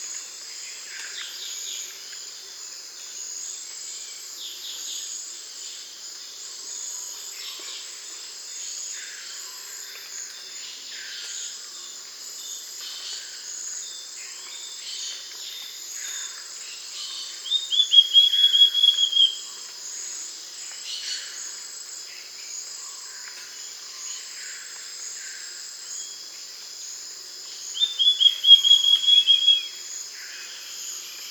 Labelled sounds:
Amazonian Grosbeak (Cyanoloxia rothschildii)
- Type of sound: song